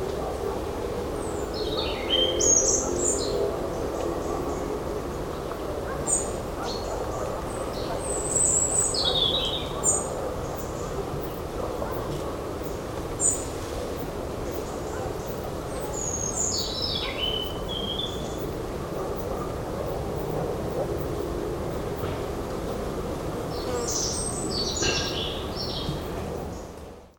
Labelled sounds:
European Robin (Erithacus rubecula)